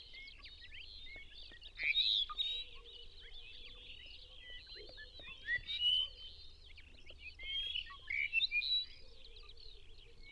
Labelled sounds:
Dupont's Lark (Chersophilus duponti)
- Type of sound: song
- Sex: male
- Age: adult
- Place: Tierra de Sepúlveda (near Carrascal del Río), Segovia, Castilla y León, Spain
- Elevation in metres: 1000
- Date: 2023-05-18 06:00
- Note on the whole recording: Singing from the air at dawn. The sound of the wings is heard ("wing clapping")